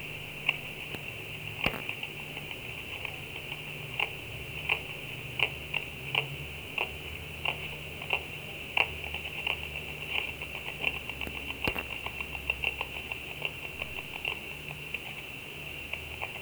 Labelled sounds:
Poecilimon inflatus
- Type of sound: calling song